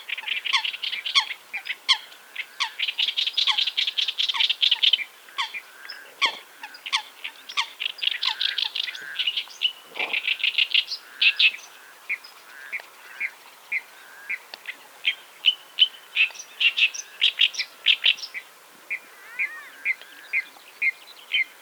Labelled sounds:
Oriental Reed Warbler (Acrocephalus orientalis)
- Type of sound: song